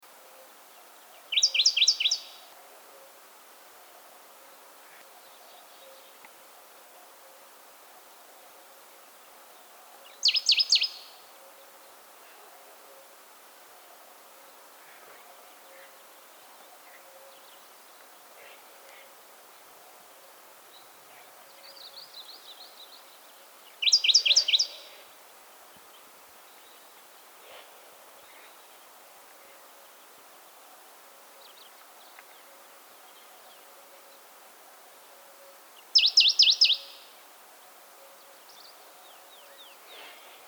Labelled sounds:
Dusky Warbler (Phylloscopus fuscatus)
- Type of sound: song
- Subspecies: fuscatus
- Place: Mungunmorit, Töv (not exact location), Mongolia
- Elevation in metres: 1600
- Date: 2017-06-06 05:54